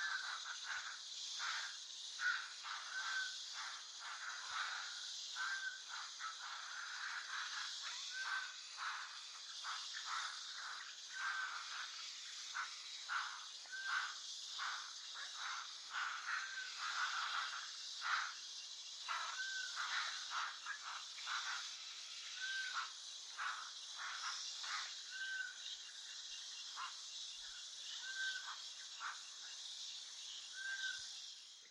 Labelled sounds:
White-tailed Alethe (Alethe diademata)
- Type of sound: call